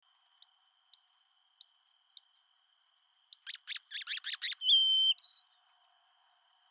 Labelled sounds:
White-crowned Sparrow (Zonotrichia leucophrys)
- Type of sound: call, song
- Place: Brady, McCulloch County, Texas, United States
- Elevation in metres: 550
- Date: 2015-11-02 18:00
- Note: Bird on the side of the road in dense grass and shrubby vegetation. Popped up for a few minutes and chipped frequently. It sang part of it's song but quit before completing it. Continued to chip and eventually flew off